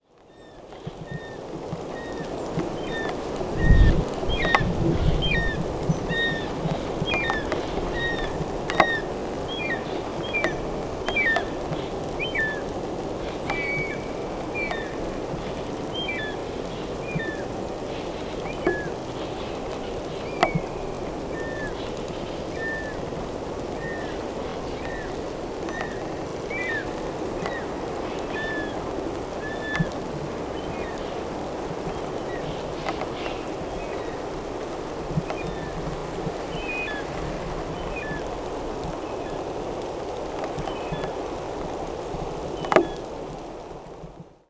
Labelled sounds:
Short-toed Snake Eagle (Circaetus gallicus)
- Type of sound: flight call
- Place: Bocchigliero, Provincia di Cosenza, Calabria, Italy
- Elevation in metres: 1000
- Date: 2019-08-25 17:01